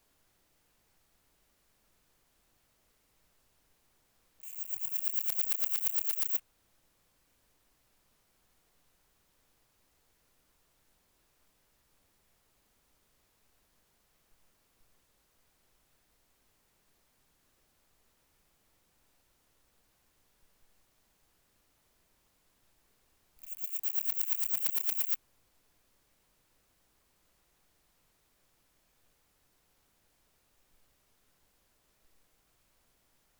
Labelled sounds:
Chelmos Greek Bush-cricket (Parnassiana chelmos)
- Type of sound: calling song